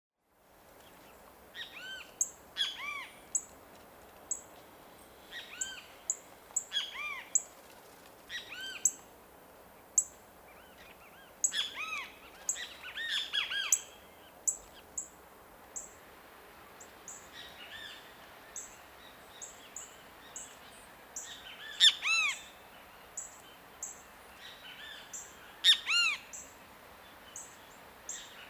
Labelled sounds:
Great Kiskadee (Pitangus sulphuratus)
- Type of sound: call, flight call
- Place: Salineno, Starr Co., TX, United States
- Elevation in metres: 60
- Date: 2016-12-22 08:56